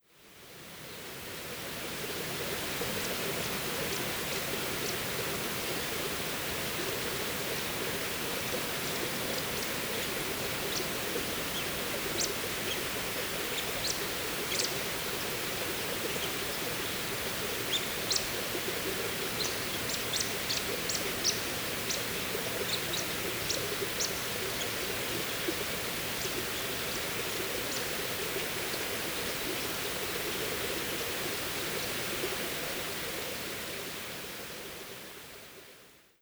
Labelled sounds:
Eurasian Woodcock (Scolopax rusticola)
- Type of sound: call, flight call, nocturnal flight call
- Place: Gemeinde Röns (near Röns), Feldkirch District, Vorarlberg, Austria
- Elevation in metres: 650
- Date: 2024-03-11 19:00